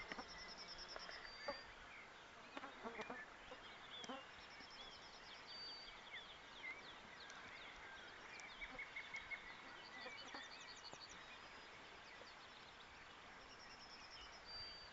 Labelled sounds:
Yellowhammer (Emberiza citrinella)
- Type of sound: song